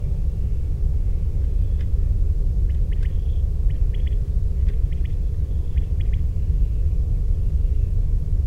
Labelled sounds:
Common Quail (Coturnix coturnix)
- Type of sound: nocturnal flight call
- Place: Devesa de L'Albufera, Valencia, Spain
- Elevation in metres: 0
- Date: 2022-05-18 01:30